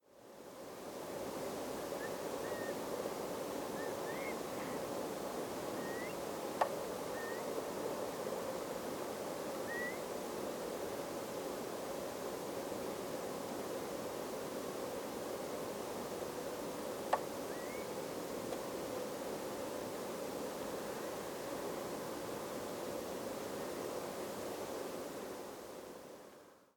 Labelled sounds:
Eurasian Curlew (Numenius arquata)
- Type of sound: nocturnal flight call
- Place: Tarnos, Landes, Nouvelle-Aquitaine, France
- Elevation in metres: 40
- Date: 2020-06-08 04:16